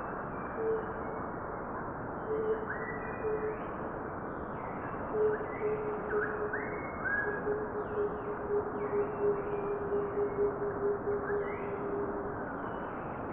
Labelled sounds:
Tambourine Dove (Turtur tympanistria)
- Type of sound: song